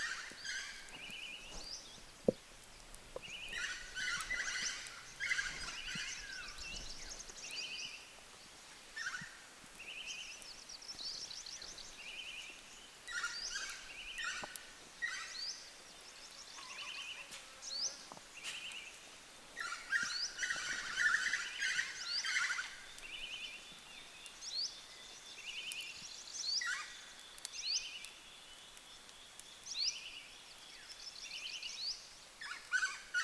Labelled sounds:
Great Slaty Woodpecker (Mulleripicus pulverulentus)
- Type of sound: call
- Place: Tmatboey Giant Ibis Nest Area, Cambodia
- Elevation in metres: 80
- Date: 2023-12-17 10:30